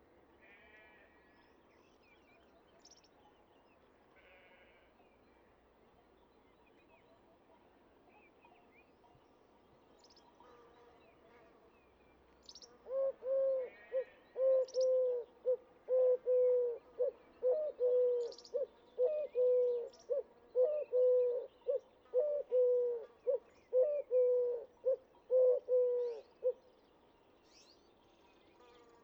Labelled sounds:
Eurasian Collared Dove (Streptopelia decaocto)
- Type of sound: song